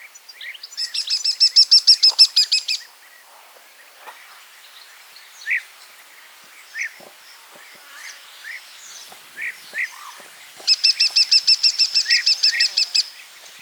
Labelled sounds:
Lesser Spotted Woodpecker (Dryobates minor)
- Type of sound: song
- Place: Lansargues, Hérault, Occitanie, France
- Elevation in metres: 0
- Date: 2017-07-22 20:00